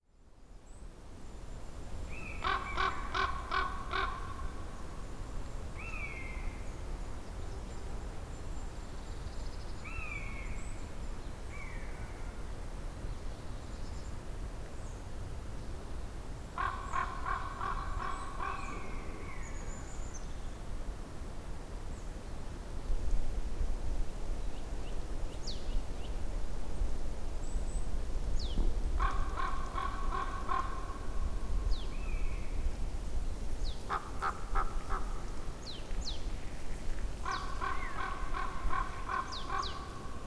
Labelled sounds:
Northern Raven (Corvus corax)
- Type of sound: call, flight call
- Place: Naturpark Stromberg-Heuchelberg, Baden-Württemberg, Germany
- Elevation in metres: 380
- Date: 2016-12-27 12:50
- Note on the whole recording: Raven perched on top of tall fir. Second Raven comes closer, then both are soaring. Coniferous forest and Meadow